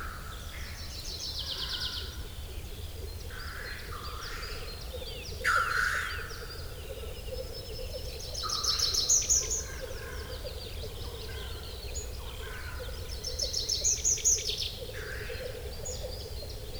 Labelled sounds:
Black Grouse (Lyrurus tetrix)
- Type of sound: song